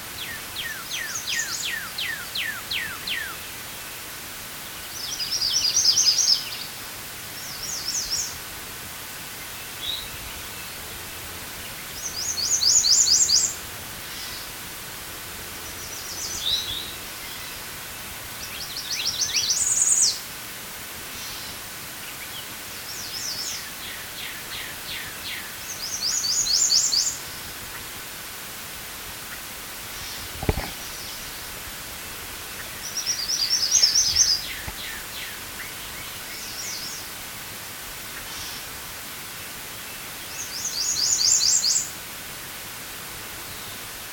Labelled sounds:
Prothonotary Warbler (Protonotaria citrea)
- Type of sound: song